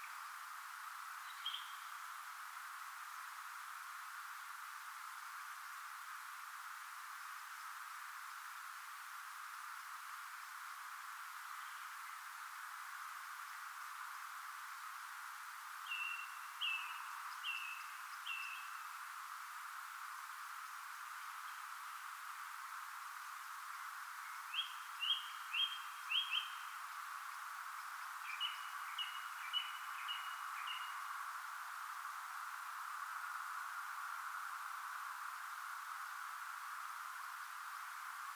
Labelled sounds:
Song Thrush (Turdus philomelos)
- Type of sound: song